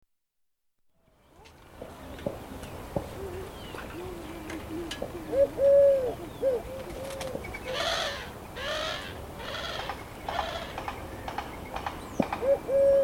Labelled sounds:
Eurasian Collared Dove (Streptopelia decaocto)
- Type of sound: call, song
- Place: Old Woking, Surrey, England, United Kingdom
- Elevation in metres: 15